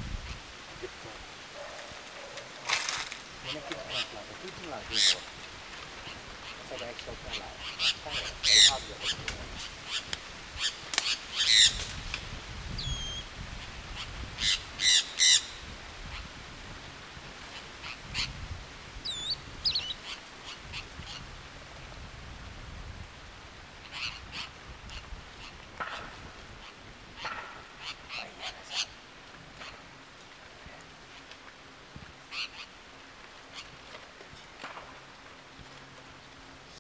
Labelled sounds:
Sulphur-breasted Parakeet (Aratinga maculata)
- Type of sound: alarm call